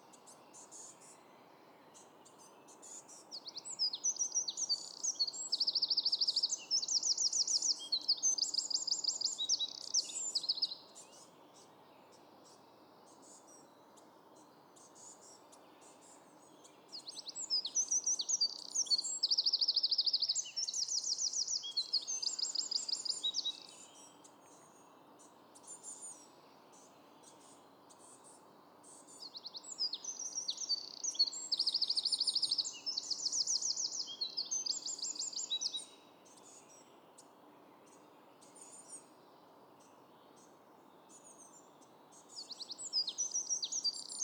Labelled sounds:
Eurasian Wren (Troglodytes troglodytes)
- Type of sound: song